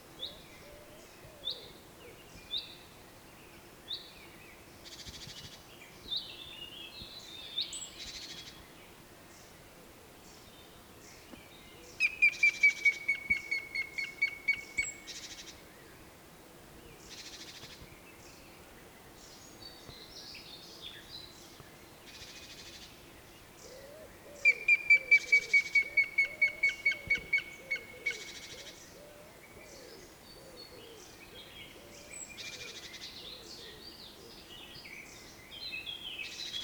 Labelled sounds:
Grey-headed Woodpecker (Picus canus)
- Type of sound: song